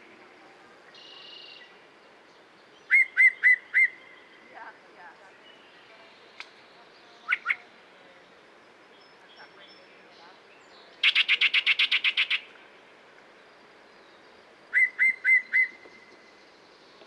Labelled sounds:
Yellow-breasted Chat (Icteria virens)
- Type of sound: song